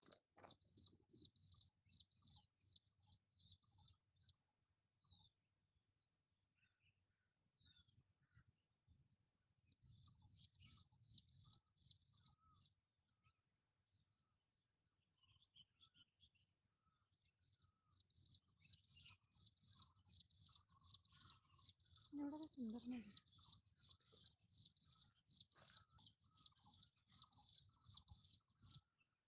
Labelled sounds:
Himalayan Prinia (Prinia crinigera)
- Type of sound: call
- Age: adult
- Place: Tahu, Kangra, Himachal Pradesh, India
- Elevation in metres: 1500
- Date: 2021-05-12 11:30